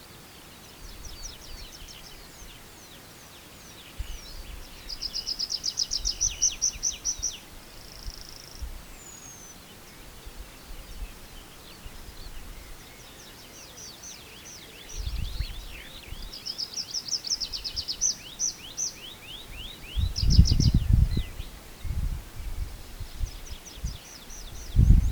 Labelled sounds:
Tree Pipit (Anthus trivialis)
- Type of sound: song